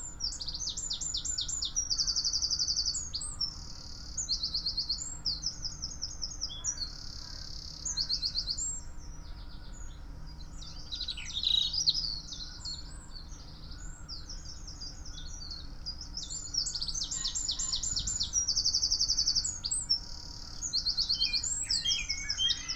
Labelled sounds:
Eurasian Wren (Troglodytes troglodytes)
- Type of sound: song